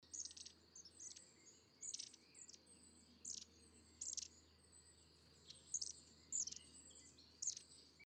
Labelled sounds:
Long-tailed Tit (Aegithalos caudatus)
- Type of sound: alarm call, song
- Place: Saint-Julien-en-Quint, Drôme, Auvergne-Rhône-Alpes, France
- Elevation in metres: 650
- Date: 2020-05-06 08:30
- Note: OISEAU MOBILE SITUÉ DANS UNE HAIE, PLUTÔT HAUT